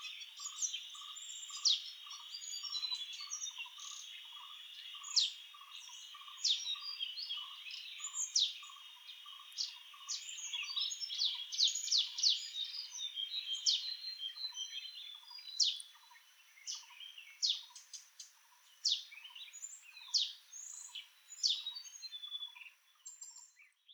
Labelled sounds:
Rufescent Prinia (Prinia rufescens)
- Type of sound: call